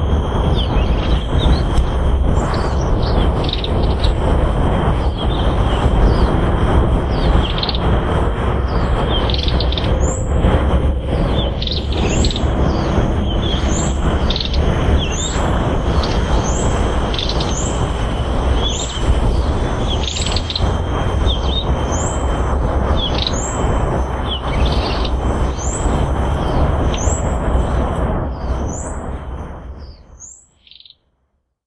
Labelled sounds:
Yellow-rumped Flycatcher (Ficedula zanthopygia)
- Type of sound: call